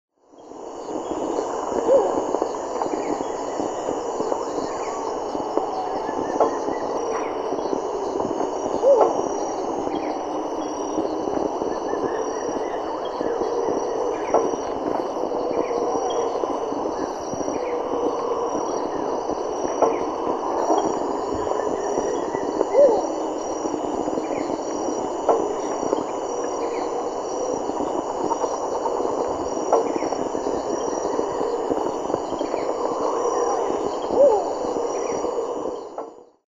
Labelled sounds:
Black-banded Owl (Strix huhula)
- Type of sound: call
- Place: Lower Rio Caura area, Bolivar, Venezuela
- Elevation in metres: 50
- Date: 1997-03-25 05:15
- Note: ID certainty 90%. (Archiv. tape 57 side A track 28 seq. A)